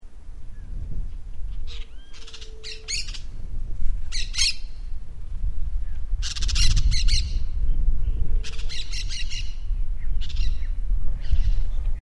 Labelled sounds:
Yellow-chevroned Parakeet (Brotogeris chiriri)
- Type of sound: call
- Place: Pantanal Wildlife Center, MT, Brazil
- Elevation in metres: 110
- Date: 2011-09-01 15:51
- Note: Birds scattering from a tree on the lodge grounds. Some wind noise. Habitat is tropical deciduous woodland in dry season